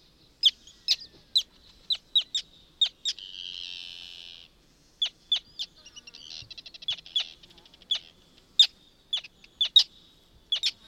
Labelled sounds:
Arctic Tern (Sterna paradisaea)